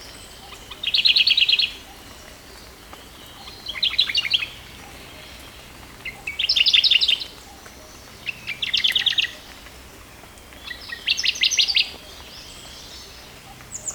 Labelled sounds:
Radde's Warbler (Phylloscopus schwarzi)